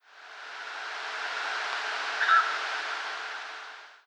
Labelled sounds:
Black-crowned Night Heron (Nycticorax nycticorax)
- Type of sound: flight call
- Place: Tychy Hetmańska (near Tychy), Tychy, śląskie, Poland
- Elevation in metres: 260
- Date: 2019-07-15 04:00
- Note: Nocturnal recording in the city, high pass filter 1000Hz 24 dB, low pass filter 5000 Hz 24 dB, ZOOM H1